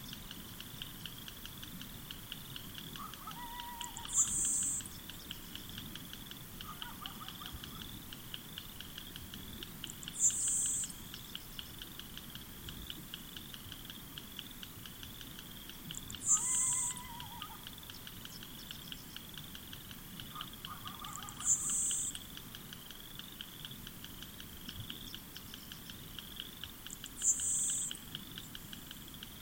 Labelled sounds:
Yellow Rail (Coturnicops noveboracensis)
- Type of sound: clicking
- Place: Invermay No. 305 (near Sheho), Division No. 9, Saskatchewan, Canada
- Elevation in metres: 550
- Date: 2014-07-03 02:00
- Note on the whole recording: Non-standard click number. Uploaded by Patrick Turgeon Modifications: None